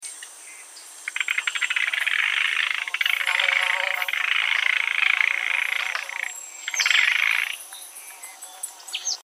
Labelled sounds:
Black-girdled Barbet (Capito dayi)
- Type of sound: call
- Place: Cristalino Jungle Lodge, MT, Brazil
- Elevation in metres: 250
- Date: 2009-10-15 08:50
- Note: calls from a female bird near a fruiting tree